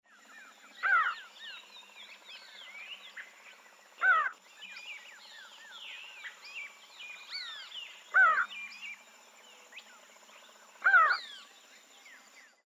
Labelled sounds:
Barred Antshrike (Thamnophilus doliatus)
- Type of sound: call
- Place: Fauna Forever Base, Puerto Maldonado, Madre de Dios, Peru
- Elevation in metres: 180
- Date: 2013-02-19 05:44
- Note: Habitat: gardens and fields surrounded by scrub and secondary forest